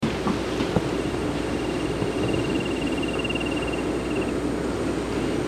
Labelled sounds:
Spotted Nothura (Nothura maculosa)
- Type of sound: song
- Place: Corredor do Pinheiro road, Cordões Litorâneos region, Rio Grande, Rio Grande do Sul, Brazil
- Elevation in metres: 10
- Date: 2019-11-22 17:00